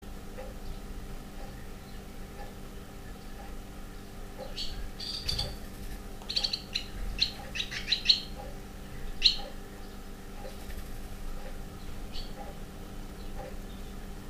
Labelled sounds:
Barn Swallow (Hirundo rustica)
- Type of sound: call, flight call, song
- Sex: female, male
- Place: chiclana, cádiz, andalucía, Spain
- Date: 2017-03-20